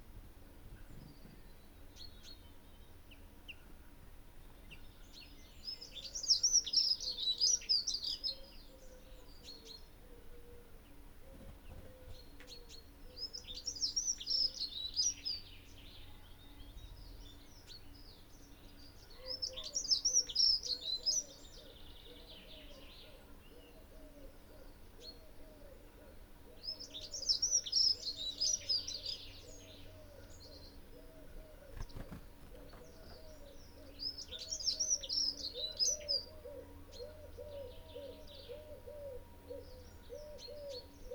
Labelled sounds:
Dunnock (Prunella modularis)
- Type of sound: song